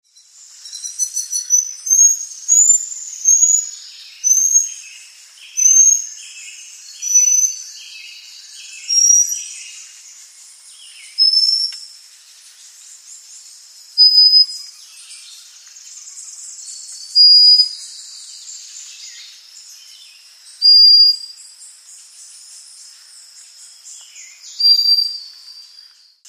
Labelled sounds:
Southern Nightingale-Wren (Microcerculus marginatus)
- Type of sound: song
- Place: Rancho Naturalista, Costa Rica
- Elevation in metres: 950
- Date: 2016-09-22 06:30
- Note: Recorded along the Pepper Road Trail near the Forest Feeders; deep forest area